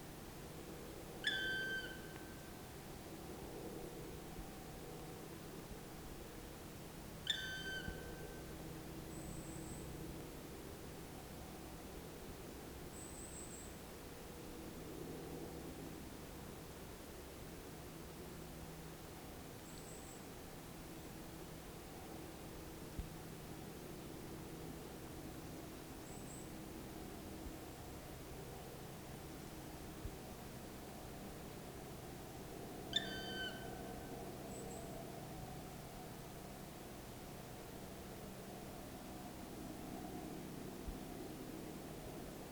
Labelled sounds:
Black Woodpecker (Dryocopus martius)
- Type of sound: call